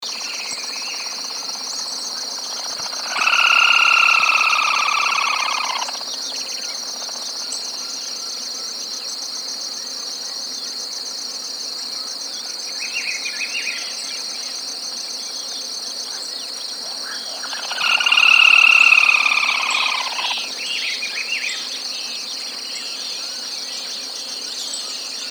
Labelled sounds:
Red-and-white Crake (Laterallus leucopyrrhus)
- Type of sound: song
- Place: Araponga, Minas Gerais, Brazil
- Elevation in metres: 1107
- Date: 2012-07-22 08:56
- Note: In a marsh close to the "Comunidade do Boné"